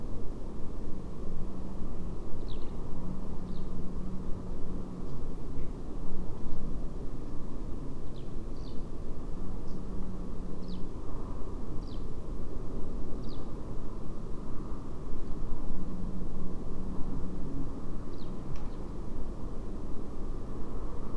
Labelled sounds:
Eurasian Skylark (Alauda arvensis)
- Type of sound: nocturnal flight call
- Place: Rosslare Harbour, Wexford, County Wexford, Ireland
- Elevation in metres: 20
- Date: 2022-10-23 23:30